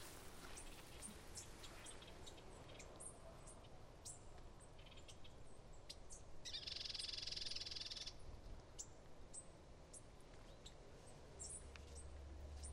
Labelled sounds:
Scarlet-bellied Mountain Tanager (Anisognathus igniventris)